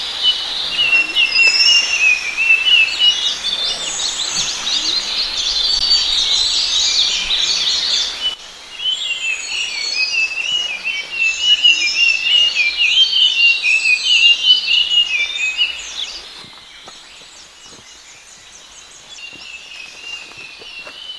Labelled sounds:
Blue-fronted Blue Flycatcher (Cyornis hoevelli)
- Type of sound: song
- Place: Lore Lindu National Park, Sulawesi, Indonesia
- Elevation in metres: 1900
- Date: 2014-09-08 08:30